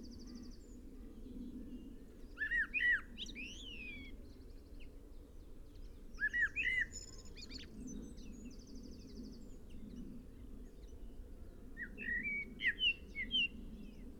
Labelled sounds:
Common Blackbird (Turdus merula)
- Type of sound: song